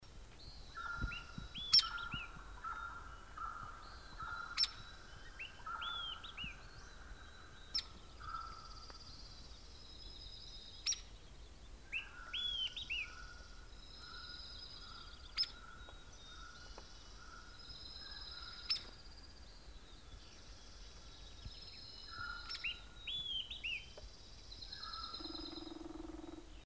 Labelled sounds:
Hairy Woodpecker (Leuconotopicus villosus)
- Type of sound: call, calls, drum
- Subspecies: scrippsae
- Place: La Corona Arriba, Sierra San Pedro Martir, Baja California, Mexico
- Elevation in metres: 2400
- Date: 2006-05-11